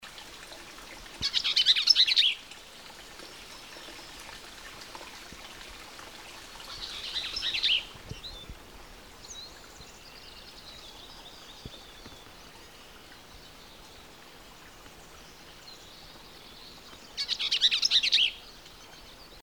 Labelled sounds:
Bell's Vireo (Vireo bellii)
- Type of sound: song
- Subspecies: pusillus
- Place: Meling Ranch, Sierra San Pedro Martir, Baja California, Mexico
- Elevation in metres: 600
- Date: 2006-05-11